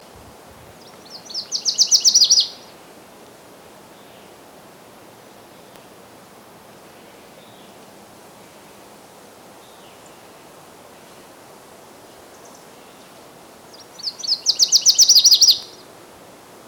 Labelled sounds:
Slate-throated Whitestart (Myioborus miniatus)
- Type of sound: song
- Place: Cerro San Felipe (La Cumbre), Oaxaca, Mexico
- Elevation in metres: 2600
- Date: 2001-03-21 11:00
- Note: ID certainty 100%. (Archiv. tape 125 side B track 15 seq. A)